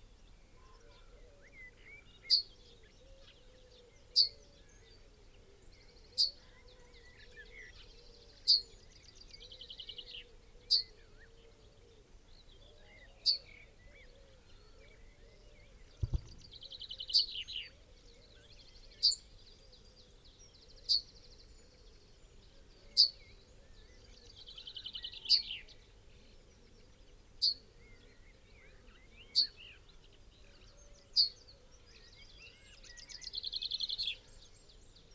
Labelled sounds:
Yellowhammer (Emberiza citrinella)